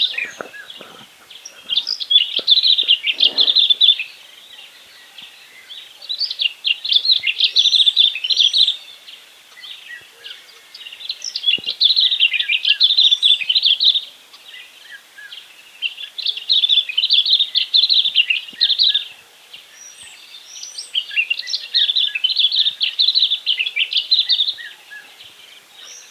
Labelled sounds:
Cape White-eye (Zosterops virens)
- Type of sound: call
- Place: Klerksdorp, Southern DC, North West, South Africa
- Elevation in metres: 1400
- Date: 2019-02-24 05:30
- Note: Singing in trees at entrance to game reserve. Deciduous trees with thick foliage